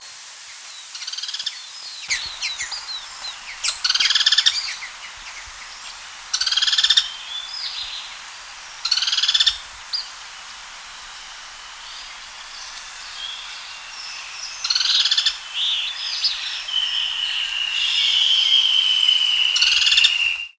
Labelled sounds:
Blackish-headed Spinetail (Synallaxis tithys)
- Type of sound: song
- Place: Macara - Sozoranga, Loja, Ecuador
- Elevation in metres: 600
- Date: 1993-12-22
- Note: ID certainty 100%. (Archiv. tape 23 side B track 28 seq. A)